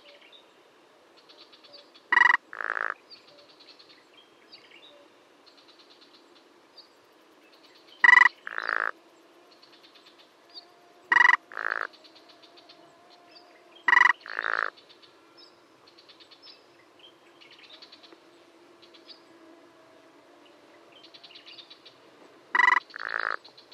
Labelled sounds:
Swinhoe's Rail (Coturnicops exquisitus)
- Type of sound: song